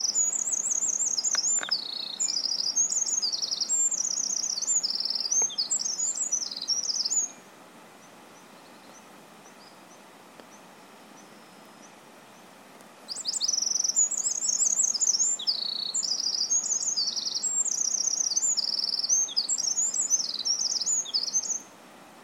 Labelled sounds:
Eurasian Wren (Troglodytes troglodytes)
- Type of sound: song
- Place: Renai Township, Nantou County, Taiwan
- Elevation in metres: 3100
- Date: 2013-05-30 06:30